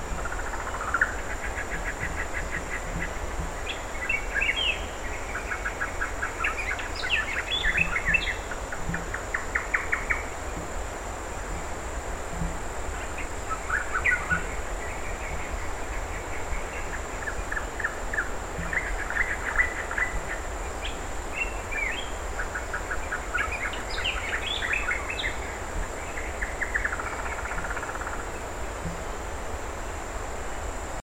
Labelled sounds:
Western Nicator (Nicator chloris)
- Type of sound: song